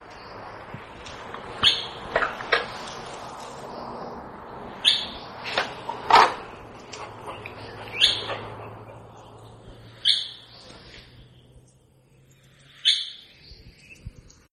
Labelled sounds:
African Goshawk (Accipiter tachiro)
- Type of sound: call
- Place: Makhado (near Louis Trichardt), Far North, Limpopo, South Africa
- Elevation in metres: 950
- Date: 2014-12-03 08:00
- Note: Was in my son's garden in Louis Trichardt. Large, evergreen trees. There were two bir4ds, may have been breeding